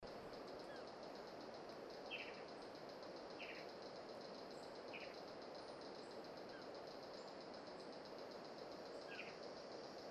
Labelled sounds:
Bicolored Antvireo (Dysithamnus occidentalis)
- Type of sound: alarm call
- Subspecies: punctitectus
- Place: Guacamayos Ridge, Napo, Ecuador
- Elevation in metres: 2200
- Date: 2014-11-19 08:30
- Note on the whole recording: Alarm call??